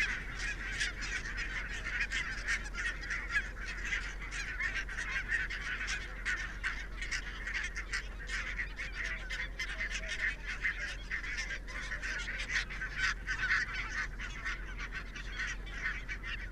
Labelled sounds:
Barnacle Goose (Branta leucopsis)